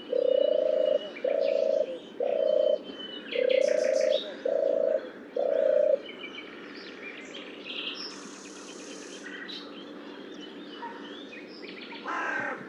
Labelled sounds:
European Turtle Dove (Streptopelia turtur)
- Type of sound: song